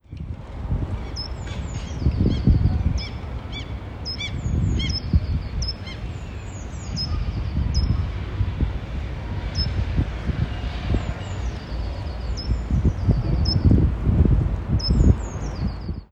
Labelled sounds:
Short-toed Treecreeper (Certhia brachydactyla)
- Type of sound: call
- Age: adult
- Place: St. Pauli South cemetery, Malmö, Malmö Municipality, Skåne län, Sweden
- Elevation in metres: 10
- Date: 2023-04-18 15:22
- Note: - Trimmed down from 1 min 8 sec to 16 sec to remove most of the wind and traffic noise - Normalized peak amplitude to -3.0 dB